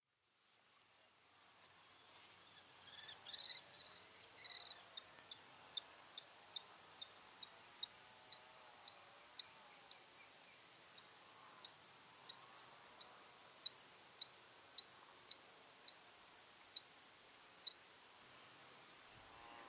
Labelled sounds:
Common Kestrel (Falco tinnunculus)
- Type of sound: alarm call
- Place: Sant'Omero, TE, Italy
- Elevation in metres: 150
- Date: 2019-05-06 14:00